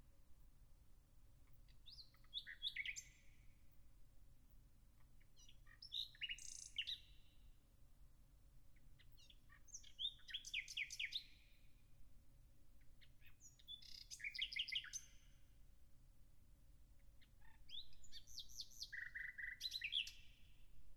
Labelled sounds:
Common Nightingale (Luscinia megarhynchos)
- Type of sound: song